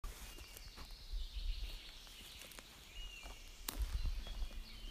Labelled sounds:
European Honey Buzzard (Pernis apivorus)
- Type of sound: flight call
- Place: Gmina Białowieża (near Czerlonka), hajnowski, podlaskie, Poland
- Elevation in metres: 190
- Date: 2017-06-18 12:00
- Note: Circling above hornbeam forest